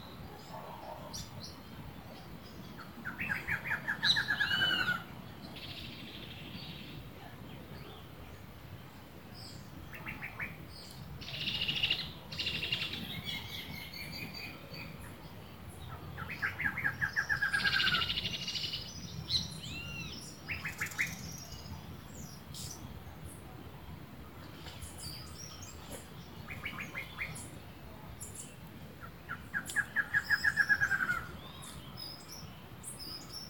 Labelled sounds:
Bar-crested Antshrike (Thamnophilus multistriatus)
- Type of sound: song